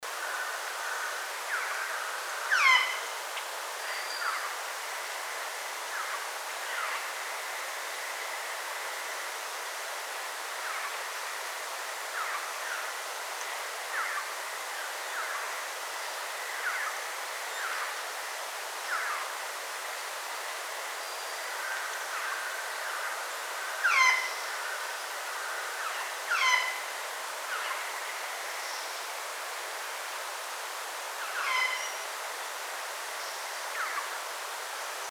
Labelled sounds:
Spotted Nutcracker (Nucifraga caryocatactes)
- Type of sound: call
- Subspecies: macella
- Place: Chhume lodge, Bhutan
- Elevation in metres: 2900
- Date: 2019-11-12 06:18
- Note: The soft call type sometimes uttered near daybreak